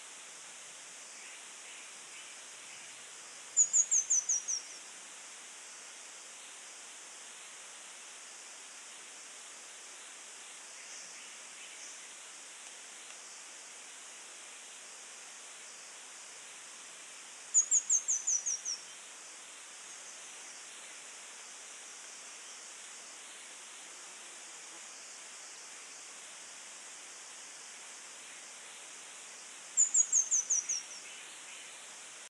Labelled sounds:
Pin-tailed Manakin (Ilicura militaris)
- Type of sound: song